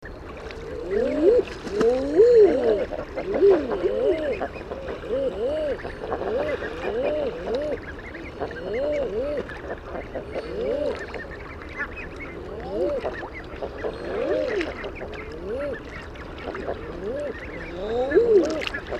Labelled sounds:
Common Eider (Somateria mollissima)
- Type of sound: call, song
- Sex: female, male
- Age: juvenile
- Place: Porvoo, Borgå, Uusimaa, Finland
- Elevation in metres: 0
- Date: 2018-05-25 06:00
- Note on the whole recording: A swimming flock of males, females and many very young chicks (two to four days old)